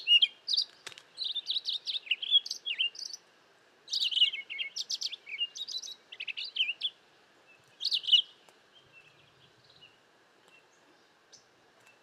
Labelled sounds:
Townsend's Solitaire (Myadestes townsendi)